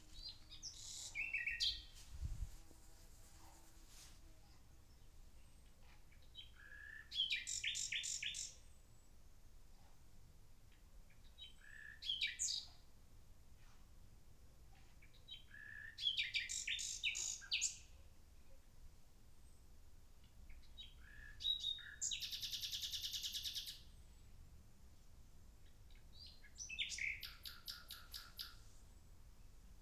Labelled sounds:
Common Nightingale (Luscinia megarhynchos)
- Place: Cuenca Alta del Manzanares (near Soto del Real), Madrid, Comunidad de Madrid, Spain
- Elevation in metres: 950
- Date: 2023-04-19 11:30